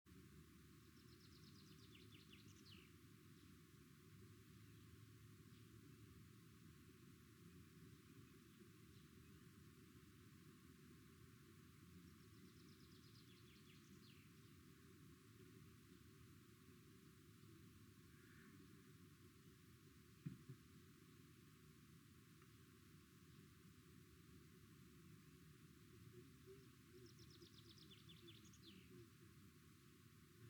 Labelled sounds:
Common Chaffinch (Fringilla coelebs)
- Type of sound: call, flight call, song
- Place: diedorf, kursana..domizil..'haus vinzenz'/schwaben, bayern, Germany
- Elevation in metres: 500
- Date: 2023-03-14